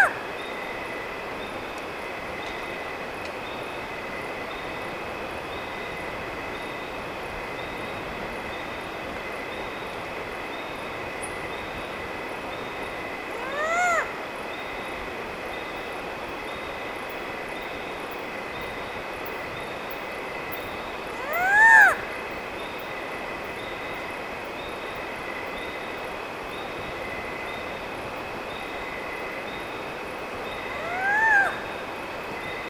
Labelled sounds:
Black-banded Owl (Strix huhula)
- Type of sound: call